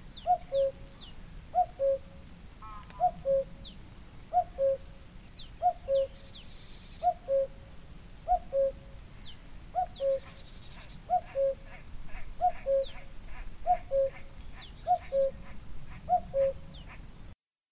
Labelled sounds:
Common Cuckoo (Cuculus canorus)
- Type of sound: song